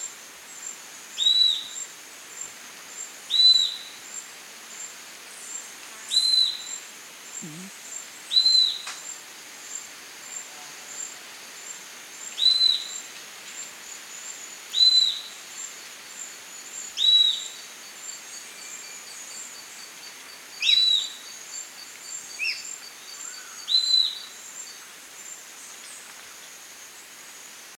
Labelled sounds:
Grey-crowned Flatbill (Tolmomyias poliocephalus)
- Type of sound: call